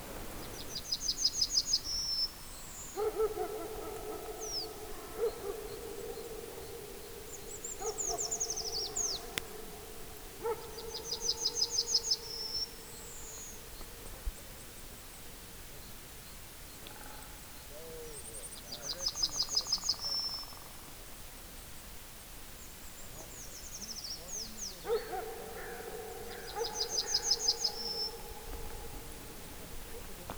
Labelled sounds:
Yellowhammer (Emberiza citrinella)